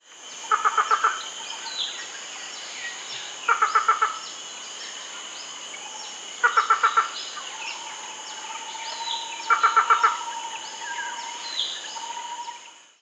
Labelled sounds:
Red-legged Crake (Rallina fasciata)
- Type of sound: call
- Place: Bukit Brown, Singapore
- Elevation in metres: 10
- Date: 2021-06-06 09:30